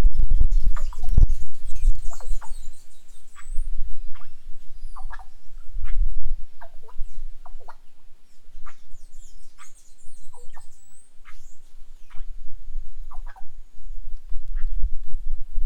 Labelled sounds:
Chestnut-headed Oropendola (Psarocolius wagleri)
- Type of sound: song